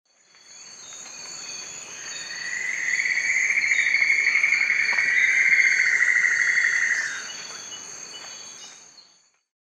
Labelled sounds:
Cinnamon-throated Woodcreeper (Dendrexetastes rufigula)
- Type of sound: duet
- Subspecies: devillei
- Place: Sucumbíos: 'La Selva Jungle Lodge', n bank Río Napo, Ecuador
- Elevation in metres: 220